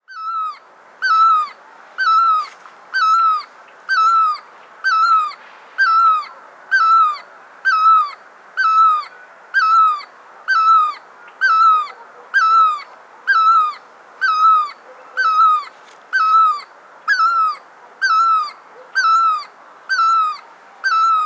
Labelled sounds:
Great Barbet (Psilopogon virens)
- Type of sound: song
- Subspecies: magnificus
- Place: Green Tara Valley View Cottage, Nepal
- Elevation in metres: 1800
- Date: 2023-03-19 16:16